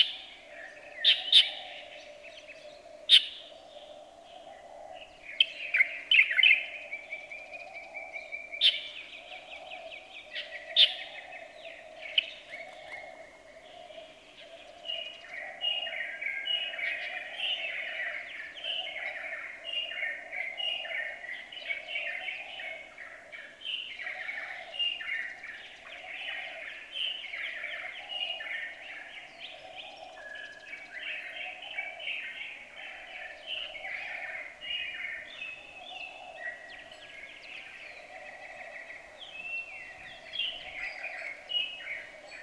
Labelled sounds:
Light-vented Bulbul (Pycnonotus sinensis)